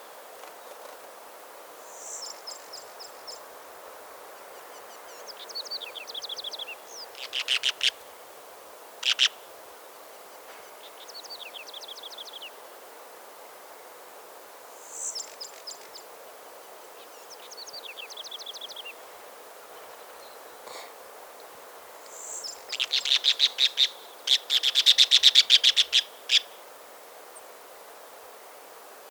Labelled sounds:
Striated Earthcreeper (Geocerthia serrana)
- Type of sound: call